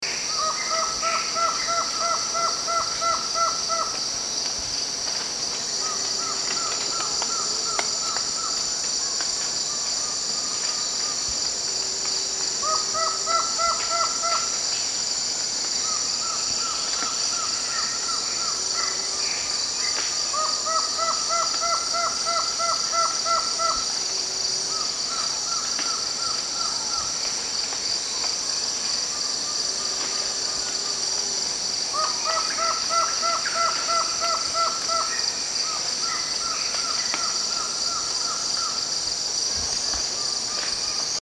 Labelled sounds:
White-shouldered Antshrike (Thamnophilus aethiops)
- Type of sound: song
- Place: Manacapuru, Amazonas, Brazil
- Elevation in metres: 30
- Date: 2019-08-13 06:00